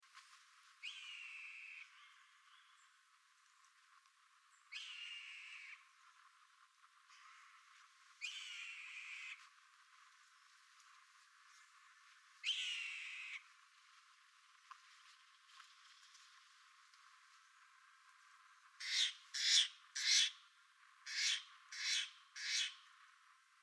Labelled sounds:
Steller's Jay (Cyanocitta stelleri)
- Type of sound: call, imitation, mimicry/imitation
- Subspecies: coronata
- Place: Cañada de León, Santa Catarina Ixtepeji, Oaxaca, Mexico
- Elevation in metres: 2900
- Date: 2021-12-20 11:00